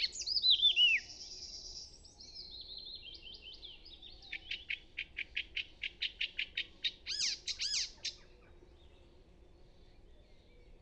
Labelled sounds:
Icterine Warbler (Hippolais icterina)